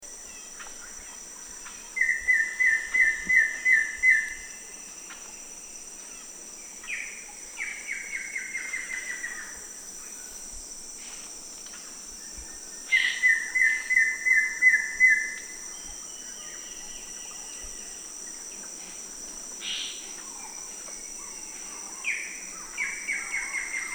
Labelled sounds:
Goeldi's Antbird (Percnostola goeldii)
- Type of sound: song
- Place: Parque estadual Chandless, State of Acre, Brazil
- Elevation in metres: 180
- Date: 2019-05-06 10:00